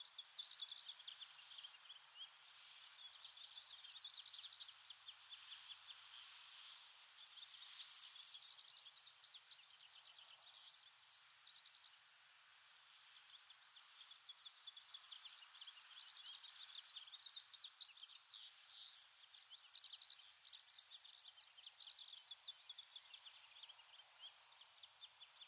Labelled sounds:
Grasshopper Sparrow (Ammodramus savannarum)
- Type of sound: song